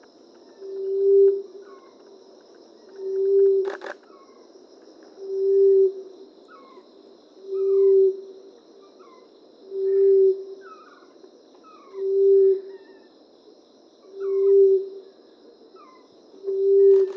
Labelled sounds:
Common Emerald Dove (Chalcophaps indica)